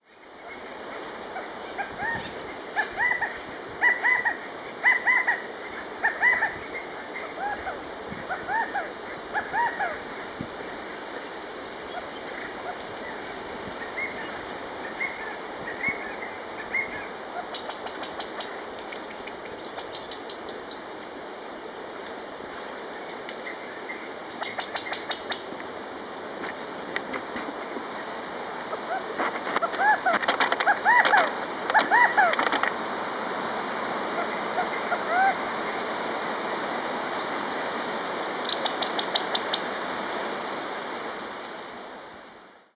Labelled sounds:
California Quail (Callipepla californica)
- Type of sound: call, song
- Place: Pinnacles National Park, San Benito County, California, United States
- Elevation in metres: 320
- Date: 2017-09-05 17:35